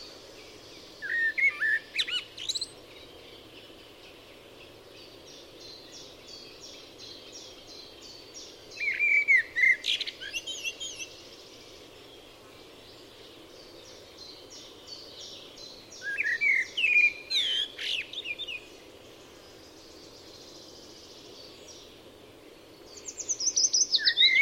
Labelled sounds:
Common Blackbird (Turdus merula)
- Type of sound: song